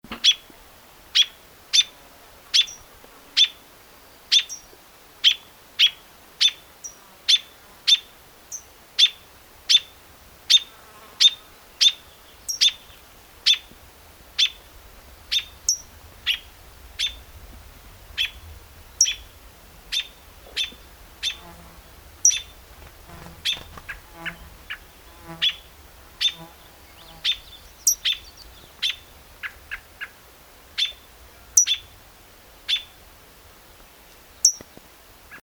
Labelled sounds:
American Robin (Turdus migratorius)
- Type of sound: alarm call
- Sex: female, male
- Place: Coleville, Mono County, California, United States
- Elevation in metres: 2500
- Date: 2018-06-20 10:00
- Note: About 30ft away in Mountain mahogany stand. I assume I was near their nest because they were highly agitated